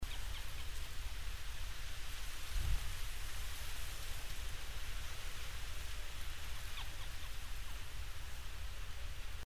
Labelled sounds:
Montagu's Harrier (Circus pygargus)
- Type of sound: call
- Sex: female, male
- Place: Sierra Norte de Sevilla (near Gerena), Sevilla, Andalucía, Spain
- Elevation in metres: 60
- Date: 2017-04-06